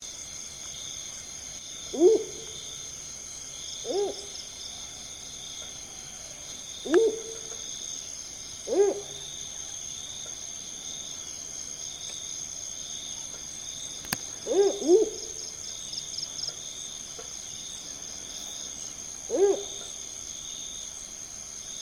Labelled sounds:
Spotted Wood Owl (Strix seloputo)
- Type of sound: duet
- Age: adult
- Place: Sabak Bernam Forest, Selangor, Malaysia
- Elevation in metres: 10
- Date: 2022-06-04 06:00
- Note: at least 3 individual